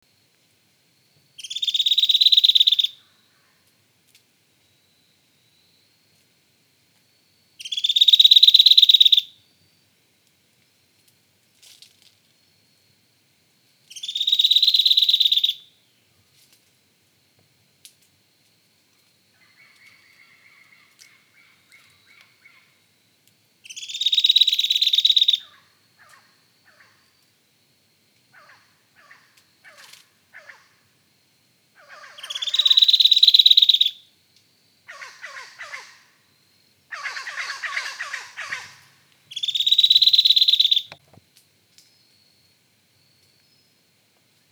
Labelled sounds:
Scalloped Antbird (Myrmoderus ruficauda)
- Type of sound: song
- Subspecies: ruficauda
- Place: Carlos Chagas, Minas Gerais, Brazil
- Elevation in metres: 280
- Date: 2019-08-22 05:30